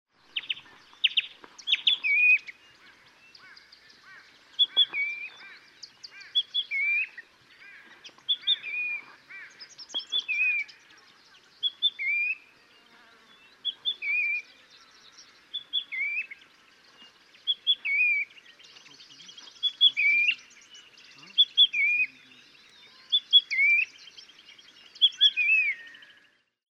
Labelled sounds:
White-browed Scrub Robin (Cercotrichas leucophrys)
- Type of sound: song
- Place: Engikaret Lark plains woodland edge, Arusha, Tanzania
- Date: 2019-10-30 11:30